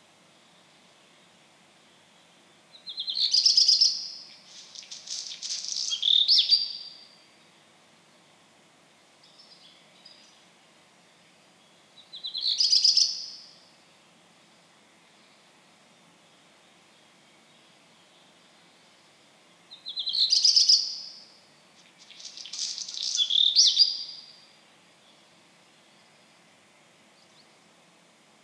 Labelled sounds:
Black Redstart (Phoenicurus ochruros)
- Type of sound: nocturnal flight call